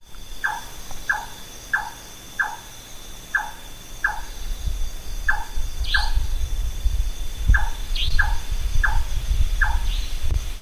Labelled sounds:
Large-tailed Nightjar (Caprimulgus macrurus)
- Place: Baluran National Park, Java, Indonesia
- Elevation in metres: 50